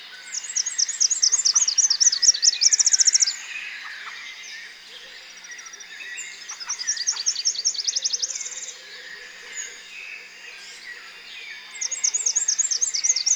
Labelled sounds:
Tropical Parula (Setophaga pitiayumi)
- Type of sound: song